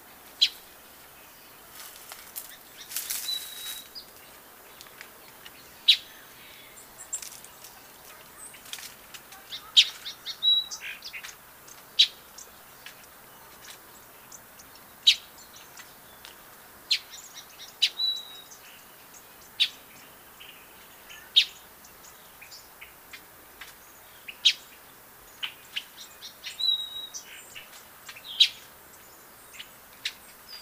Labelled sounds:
Hooded Oriole (Icterus cucullatus)
- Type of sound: call
- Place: Tijuana River Valley Regional Park Community Garden, San Diego County, California, United States
- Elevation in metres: 10
- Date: 2019-09-12 09:15